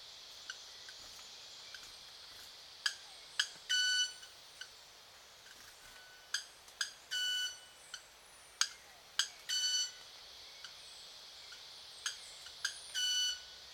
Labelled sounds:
Club-winged Manakin (Machaeropterus deliciosus)
- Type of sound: song